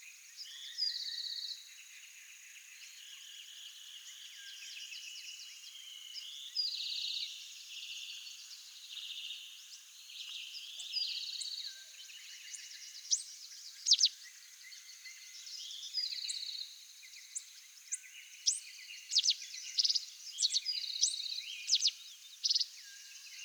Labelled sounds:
Botteri's Sparrow (Peucaea botterii)